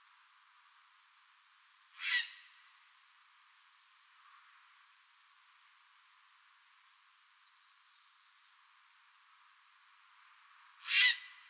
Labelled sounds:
Grey Heron (Ardea cinerea)
- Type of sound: nocturnal flight call